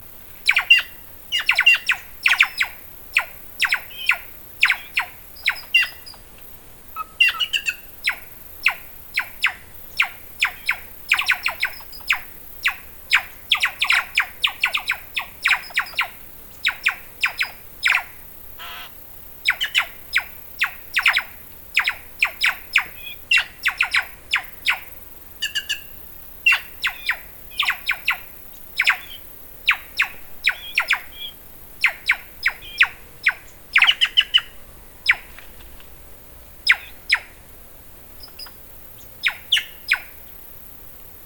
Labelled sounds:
Plush-crested Jay (Cyanocorax chrysops)
- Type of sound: chorus
- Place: Panga Research Station, Minas Gerais, Brazil
- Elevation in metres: 700
- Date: 2011-05-17 10:00